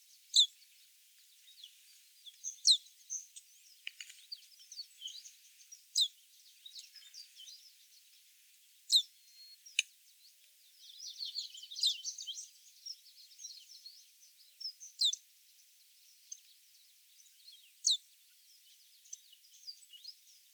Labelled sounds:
Cinnamon-rumped Seedeater (Sporophila torqueola)
- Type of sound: call
- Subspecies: atriceps
- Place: Topolobampo, Ahome, Sinaloa, Mexico
- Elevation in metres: 40
- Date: 2020-03-21 08:00